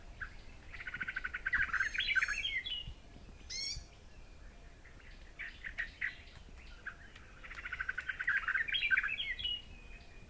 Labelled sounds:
Little Greenbul (Eurillas virens)
- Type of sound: song
- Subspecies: erythroptera
- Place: île de Kassa, secteur nord, Guinea
- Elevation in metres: 30
- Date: 2022-02-06 08:30